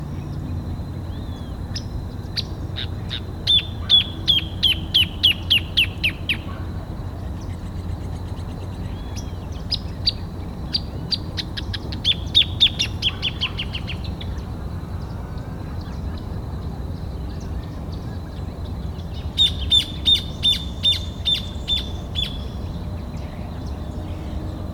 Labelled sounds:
Greater Thornbird (Phacellodomus ruber)
- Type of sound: song
- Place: Victoria, Entre Ríos, Argentina
- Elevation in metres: 10
- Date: 2019-05-11 18:30
- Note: Perro/Dog